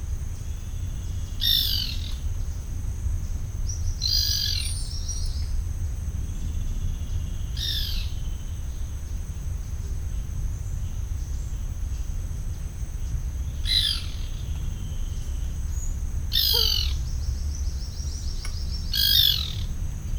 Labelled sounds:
Dusky Antbird (Cercomacroides tyrannina)
- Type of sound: call